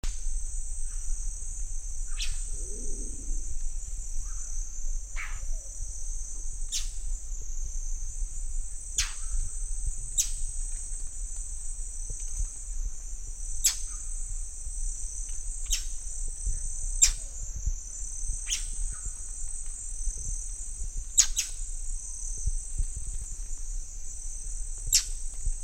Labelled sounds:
Chestnut-belted Gnateater (Conopophaga aurita)
- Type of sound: call
- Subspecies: aurita
- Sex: female, male
- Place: Manaus, Amazonas, Brazil
- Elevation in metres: 130
- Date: 2010-12-10 09:00